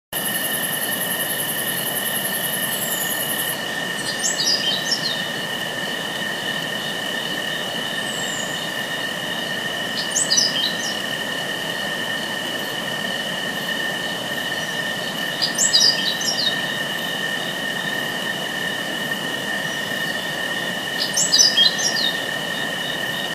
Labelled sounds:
Orange-billed Nightingale-Thrush (Catharus aurantiirostris)
- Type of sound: song
- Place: SFF Otún Quimbaya--Lodge, Colombia
- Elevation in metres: 1900
- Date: 2017-08-07 18:19
- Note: Singing from dense secondary vegetation surrounding football pitch